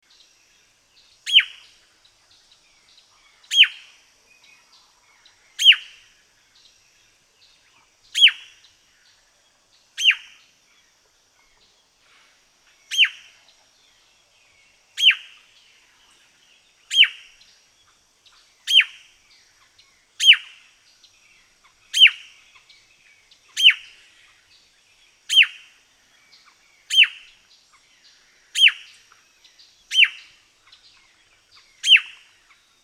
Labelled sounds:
Sumichrast's Wren (Hylorchilus sumichrasti)
- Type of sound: call
- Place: Santa María Jacatepec, Oaxaca, Mexico
- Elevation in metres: 50
- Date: 2015-03-22 06:45
- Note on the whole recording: calls from the same bird as in XC265993, in response to playback